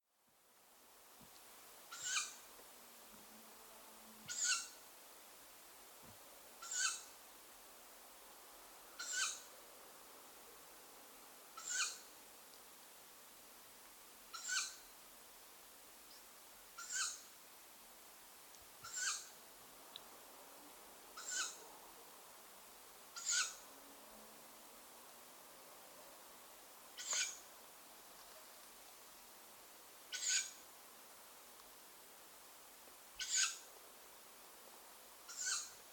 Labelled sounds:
Tawny Owl (Strix aluco)
- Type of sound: begging call
- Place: Schin op Geul, Valkenburg aan de Geul, Limburg, Netherlands
- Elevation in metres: 20
- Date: 2020-06-01 23:30